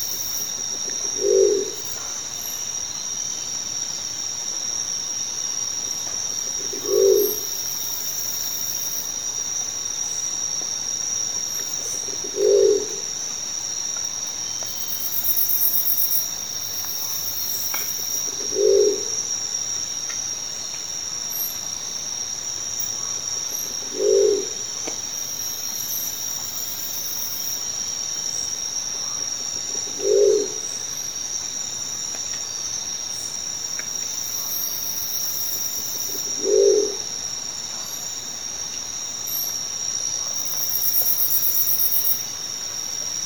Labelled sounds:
Crested Owl (Lophostrix cristata)
- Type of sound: song